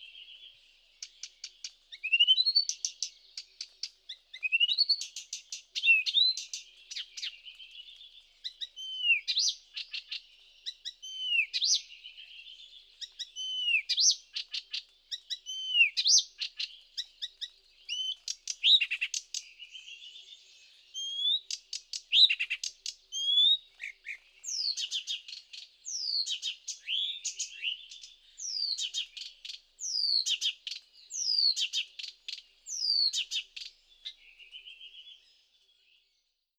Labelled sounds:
Blyth's Reed Warbler (Acrocephalus dumetorum)
- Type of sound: song